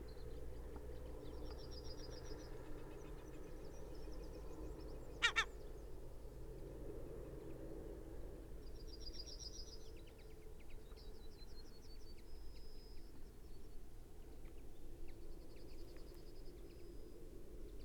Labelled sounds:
European Herring Gull (Larus argentatus)
- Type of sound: flight call
- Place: Ryedale District (near Helperthorpe), North Yorkshire, England, United Kingdom
- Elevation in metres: 80
- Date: 2017-08-01 06:38